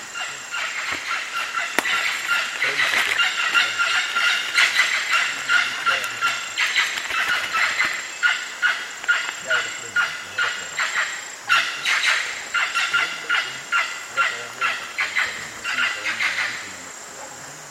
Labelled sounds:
Northern Mealy Amazon (Amazona guatemalae)
- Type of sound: call
- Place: Chile, South of SiksaTingni, Honduras
- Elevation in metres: 150
- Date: 2017-05-11 09:30